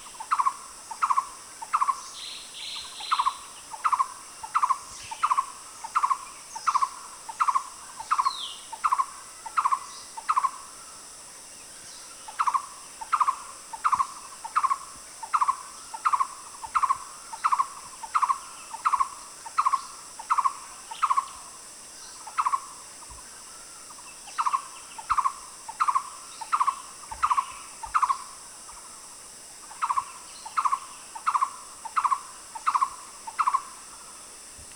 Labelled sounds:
Blue-throated Barbet (Psilopogon asiaticus)
- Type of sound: song